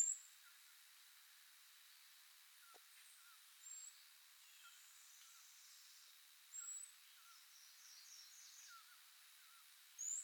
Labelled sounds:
Orange-breasted Fruiteater (Pipreola jucunda)
- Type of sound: call